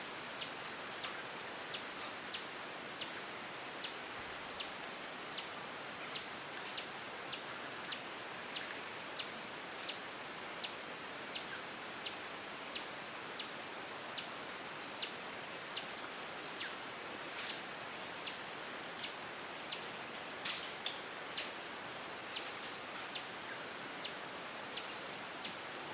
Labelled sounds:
Black-throated Mango (Anthracothorax nigricollis)
- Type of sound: song
- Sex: female
- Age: adult
- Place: Monte Alegre Rio Paranã-Comunidade Sucuri-Bocão, Brazil
- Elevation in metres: 340
- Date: 2023-04-11 9:15
- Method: in the hand